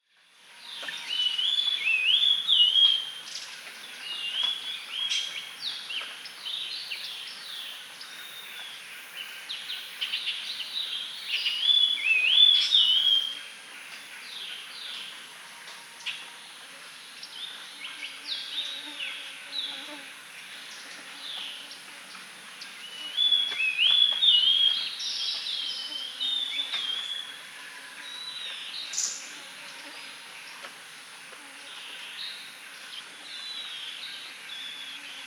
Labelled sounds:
Grey-headed Babbler (Stachyris poliocephala)
- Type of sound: call, song
- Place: Trail to Krung Ching Waterfall, Khao Luang National Park, Thailand
- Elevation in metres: 300
- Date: 2016-04-20 07:00